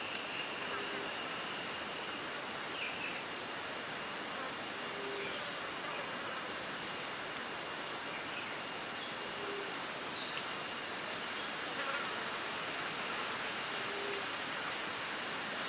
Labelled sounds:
Ruddy Quail-Dove (Geotrygon montana)
- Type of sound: song
- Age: adult
- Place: Fazenda São Miguel, Itajá, Goiás, Brazil
- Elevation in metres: 550
- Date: 2023-10-19 10:50
- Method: in the hand